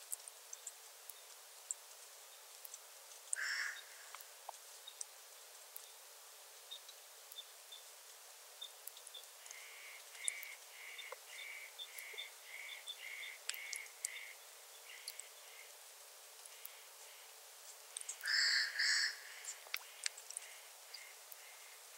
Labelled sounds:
Spotted Nutcracker (Nucifraga caryocatactes)
- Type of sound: call